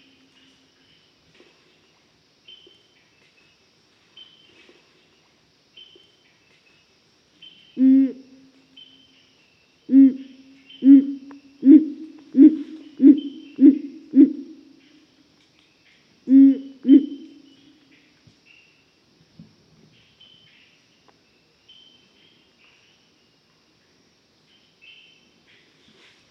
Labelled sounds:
Vermiculated Fishing Owl (Scotopelia bouvieri)
- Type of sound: song